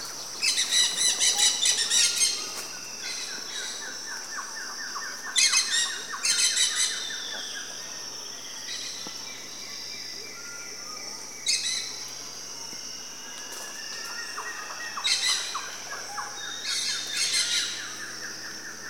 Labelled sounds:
Dusky-headed Parakeet (Aratinga weddellii)
- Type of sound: call, perched
- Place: Ramal do Noca, Rio Branco, Acre, Brazil
- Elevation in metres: 200
- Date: 2018-08-03 08:30